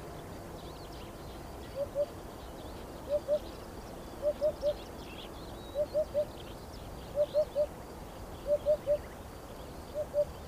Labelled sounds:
Eurasian Hoopoe (Upupa epops)
- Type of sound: song